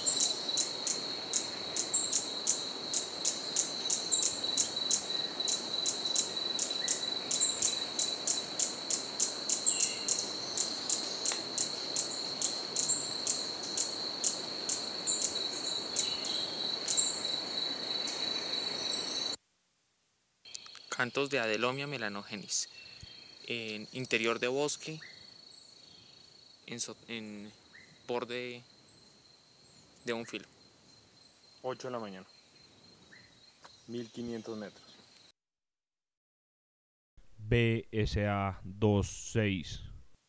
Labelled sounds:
Speckled Hummingbird (Adelomyia melanogenys)
- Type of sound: call